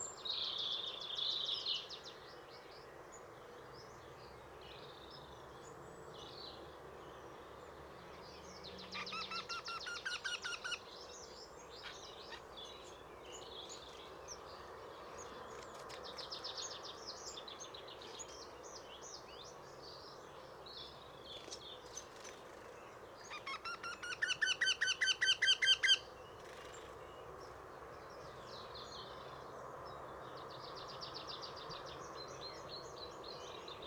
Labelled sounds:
Eurasian Wryneck (Jynx torquilla)